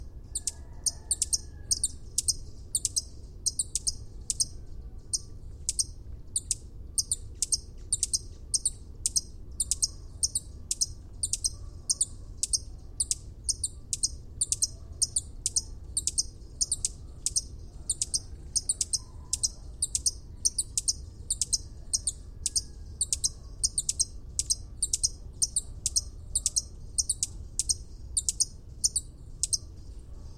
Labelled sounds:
Mexican Violetear (Colibri thalassinus)
- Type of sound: song
- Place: PARQUE ECOLOGICO AJUSCO MEDIO, Mexico
- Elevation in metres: 2700
- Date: 2015-08-08 08:00